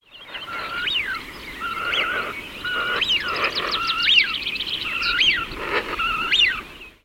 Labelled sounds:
Eurasian Wigeon (Mareca penelope)
- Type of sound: song
- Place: Joutsa, Joutsa, Central Finland, Finland
- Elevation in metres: 110
- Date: 2007-05-05 07:00